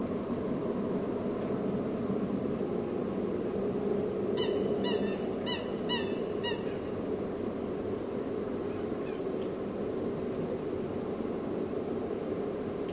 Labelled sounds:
Eurasian Coot (Fulica atra)
- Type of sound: call, nocturnal flight call
- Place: Driel, Overbetuwe, Gelderland, Netherlands
- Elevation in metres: 10
- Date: 2018-04-16 01:25